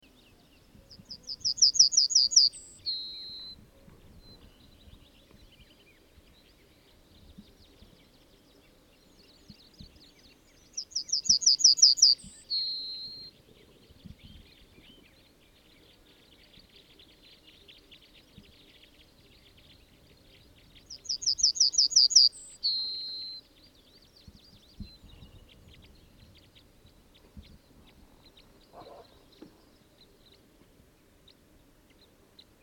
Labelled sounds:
Pine Bunting (Emberiza leucocephalos)
- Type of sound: song
- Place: Shukrino RC, Khanty-Mansiyskiy Autonomous Okrug, Russia, Russian Federation
- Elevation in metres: 100
- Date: 2009-06-19 05:29
- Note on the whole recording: Song of a male, bird seen